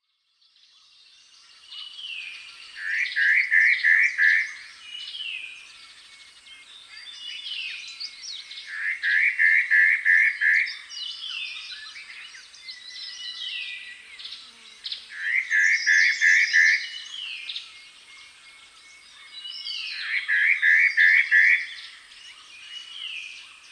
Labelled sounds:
Spot-breasted Parrotbill (Paradoxornis guttaticollis)
- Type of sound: song
- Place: Doi Pha Hom Pok National Park, Fang, Chiang Mai, Thailand
- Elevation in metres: 1700
- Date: 2016-03-03 08:30